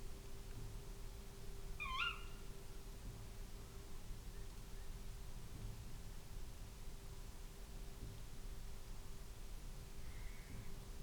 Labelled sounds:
Tawny Owl (Strix aluco)
- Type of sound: call